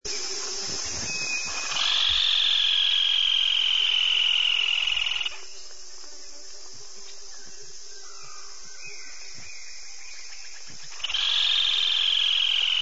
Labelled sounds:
Rufous-sided Crake (Laterallus melanophaius)
- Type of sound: song
- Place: Explorer's Inn, Tambopata, Peru
- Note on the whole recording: several individuals